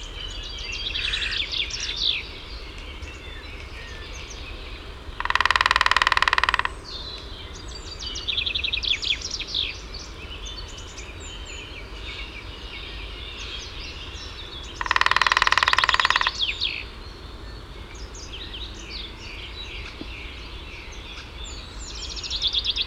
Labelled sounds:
Lesser Spotted Woodpecker (Dryobates minor)
- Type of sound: drumming